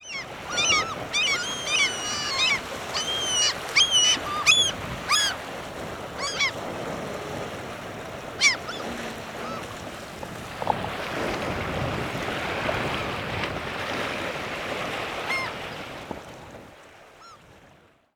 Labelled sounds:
Common Gull (Larus canus)
- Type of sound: flight call, song
- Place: Kopparnäs, Inkoo, Uusimaa, Finland
- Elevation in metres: 0
- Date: 2017-05-01 13:28